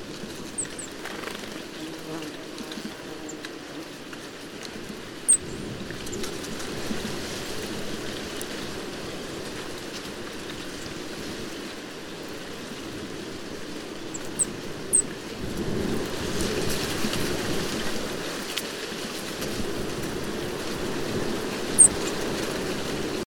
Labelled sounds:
Pardusco (Nephelornis oneilli)
- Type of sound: call